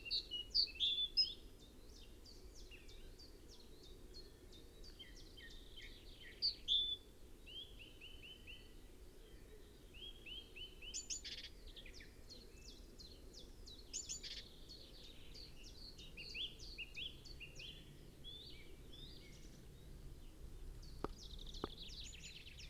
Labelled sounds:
Great Tit (Parus major)
- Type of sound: call